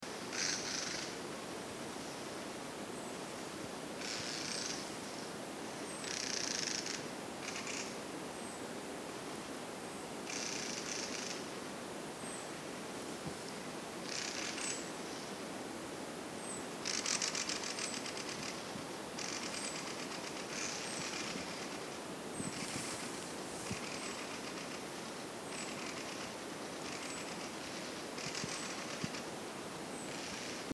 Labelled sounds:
Mistle Thrush (Turdus viscivorus)
- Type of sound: alarm call, call
- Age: adult
- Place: Ülaloch, Schnifis, Vorarlberg, Austria
- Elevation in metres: 600
- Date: 2013-12-28
- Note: also a very high pitched call (8000Hz) audible